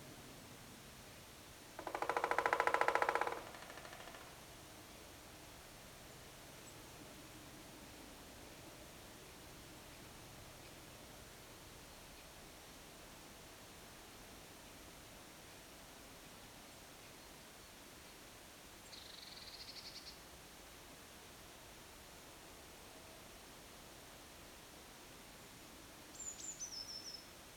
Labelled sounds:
Eurasian Three-toed Woodpecker (Picoides tridactylus)
- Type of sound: drumming